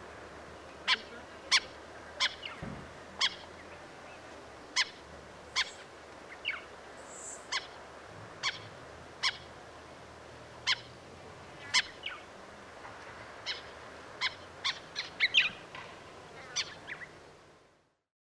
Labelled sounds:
White-browed Sparrow-Weaver (Plocepasser mahali)